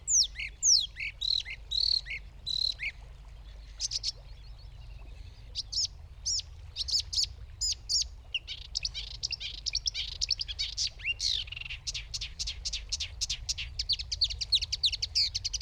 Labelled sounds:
Marsh Warbler (Acrocephalus palustris)
- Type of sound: song